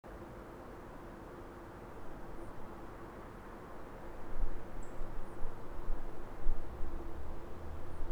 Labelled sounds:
Song Thrush (Turdus philomelos)
- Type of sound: Nocturnal flight call, flight call
- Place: Cossato, Provincia di Biella, Piemonte, Italy
- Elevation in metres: 240
- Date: 2018-09-26 23:00